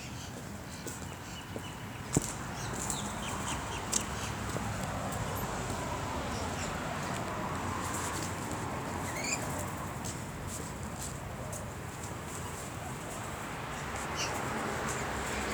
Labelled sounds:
Australian White Ibis (Threskiornis molucca)
- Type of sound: call